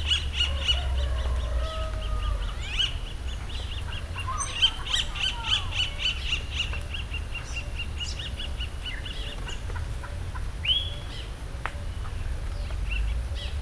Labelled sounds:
Roadside Hawk (Rupornis magnirostris)
- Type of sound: song